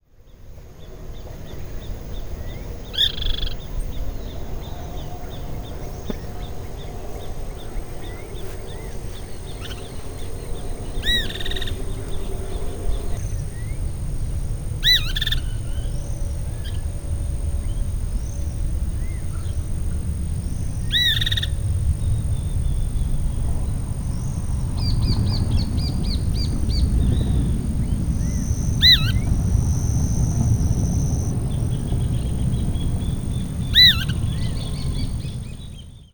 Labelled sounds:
Cliff Flycatcher (Hirundinea ferruginea)
- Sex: female, male
- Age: adult
- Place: Sierra de Lunarejo, Tranqueras, Departamento de Rivera, Uruguay
- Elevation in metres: 170
- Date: 2024-03-12 19:00